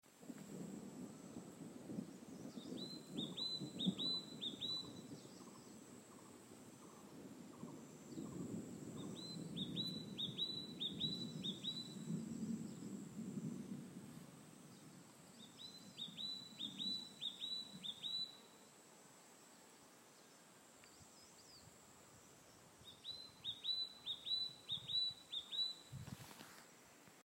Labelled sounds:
Green-backed Tit (Parus monticolus)
- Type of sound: call
- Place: Bir, Kangra, Himachal Pradesh, India
- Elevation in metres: 1800
- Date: 2018-04-04 16:00